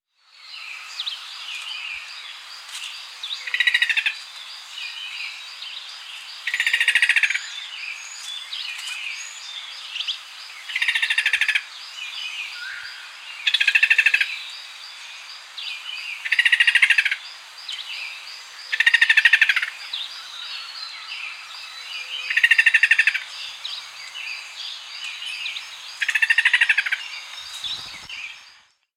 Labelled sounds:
Henna-hooded Foliage-gleaner (Clibanornis erythrocephalus)
- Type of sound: song
- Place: Cerro Blanco, Chongon, Guayas, Ecuador
- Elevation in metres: 600
- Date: 1993-12-30 07:30
- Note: ID certainty 100%. (Archiv. tape 24 side A track 17 seq. B)